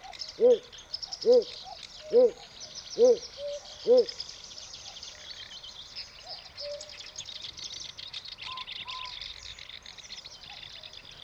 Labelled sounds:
Von Schrenck's Bittern (Ixobrychus eurhythmus)
- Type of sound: song